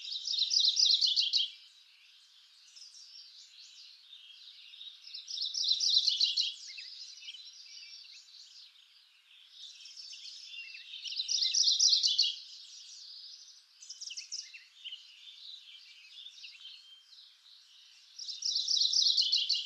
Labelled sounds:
MacGillivray's Warbler (Geothlypis tolmiei)
- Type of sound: song